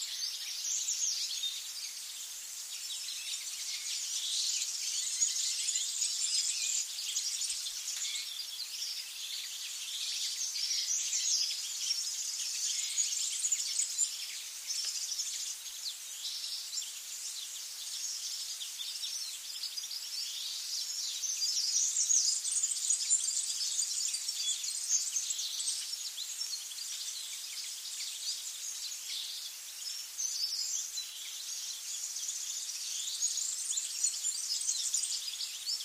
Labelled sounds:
European Serin (Serinus serinus)
- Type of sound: song